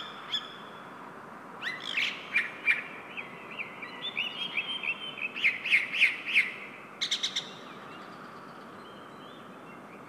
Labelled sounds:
Chinese Blackbird (Turdus mandarinus)